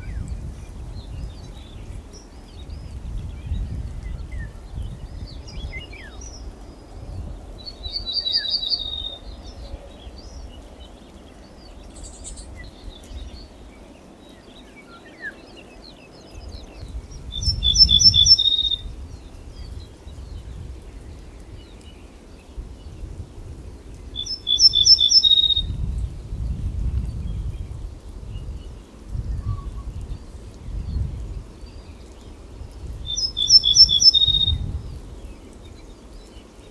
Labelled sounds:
Ortolan Bunting (Emberiza hortulana)
- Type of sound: song